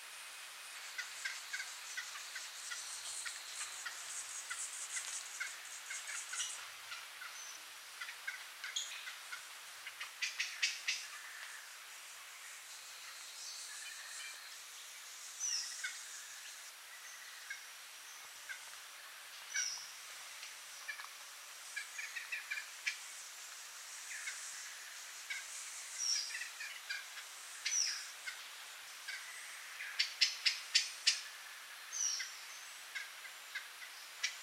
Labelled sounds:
Red-crowned Ant Tanager (Habia rubica)